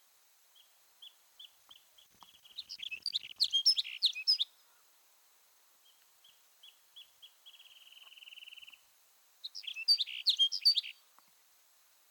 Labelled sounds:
Bell's Sparrow (Artemisiospiza belli)
- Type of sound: song